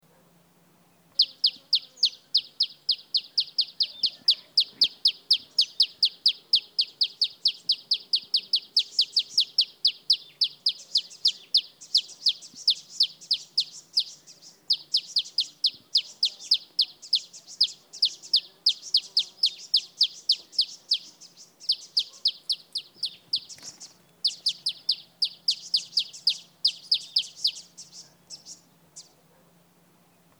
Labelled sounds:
Malachite Sunbird (Nectarinia famosa)
- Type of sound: call
- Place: Langebaan Country Estate, Western Cape, South Africa
- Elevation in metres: 10
- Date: 2017-07-17 09:00
- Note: The high, loud, sharp whistes are from a male Malachite Sunbird perched on a small aloe. The hissy, hoarse sounds in the background are from a male Southern Double-collared Sunbird with an overlapping territory